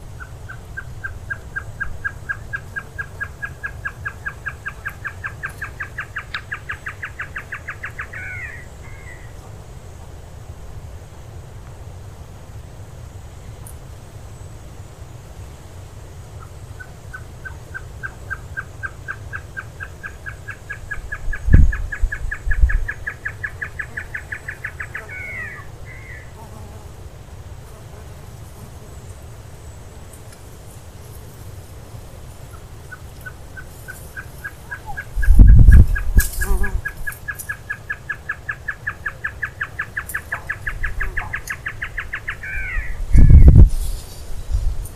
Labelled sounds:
Great Antshrike (Taraba major)
- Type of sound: song
- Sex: male
- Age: adult
- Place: Barra de Santo Antônio, Alagoas, Brazil
- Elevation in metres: 0
- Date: 2021-06-29 08:00